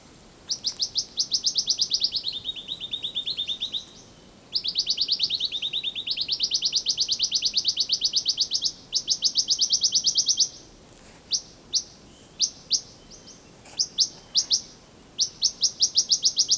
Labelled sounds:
Chinese Leaf Warbler (Phylloscopus yunnanensis)
- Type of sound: song
- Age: adult
- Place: 东灵山, Beijing, China
- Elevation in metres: 1500
- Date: 2022-07-08 19:30